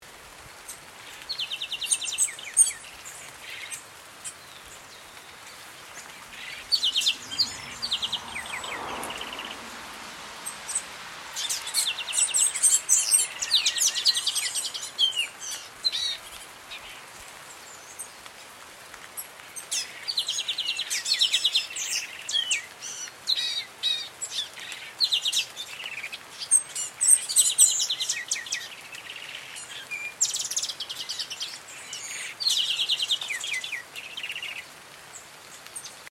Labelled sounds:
Black-and-white Seedeater (Sporophila luctuosa)
- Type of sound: song
- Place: Baeza, Quijos, Napo, Ecuador
- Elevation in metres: 1900
- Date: 2021-12-14 13:00